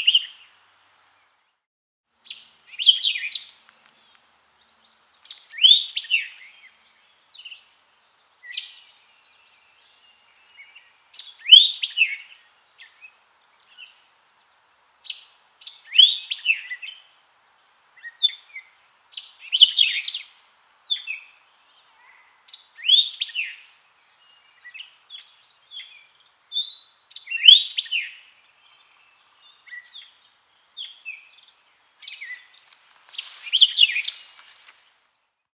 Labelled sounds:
White-eyed Vireo (Vireo griseus)
- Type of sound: song